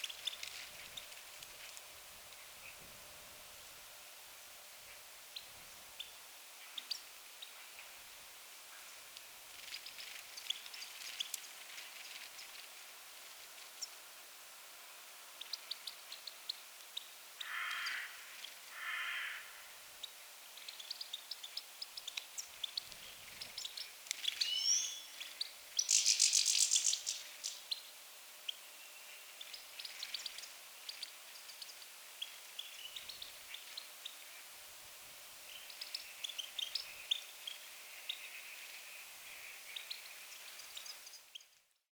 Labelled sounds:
European Goldfinch (Carduelis carduelis)
- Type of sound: call